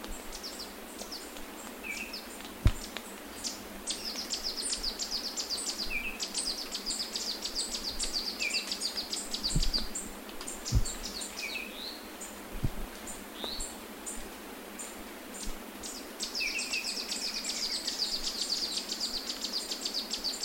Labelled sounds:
Streak-capped Antwren (Terenura maculata)
- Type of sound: song